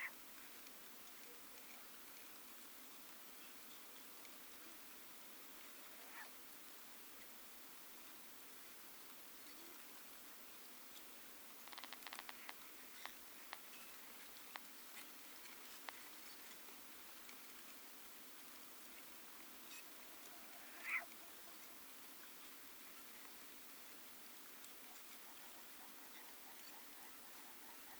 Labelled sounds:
Short-eared Owl (Asio flammeus)
- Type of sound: flight call, song
- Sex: female, male
- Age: adult
- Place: Poland
- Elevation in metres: 110
- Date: 2019-04-28 23:00
- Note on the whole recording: some birds Long distance